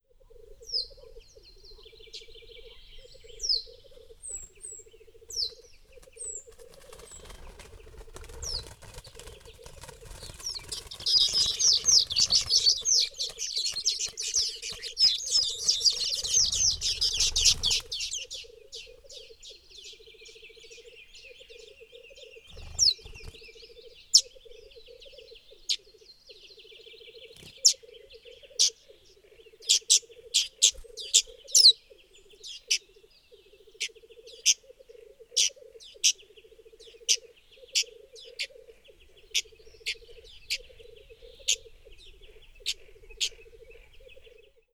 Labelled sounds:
Common Reed Bunting (Emberiza schoeniclus)
- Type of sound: call
- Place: Vithatten, Skellefteå, Västerbottens län, Sweden
- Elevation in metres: 320
- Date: 2019-05-20 06:00
- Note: Males fighting